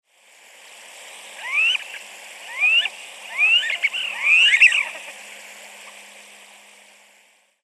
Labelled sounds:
Chiloe Wigeon (Mareca sibilatrix)
- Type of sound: call
- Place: PN Lago Puelo, Chubut, Argentina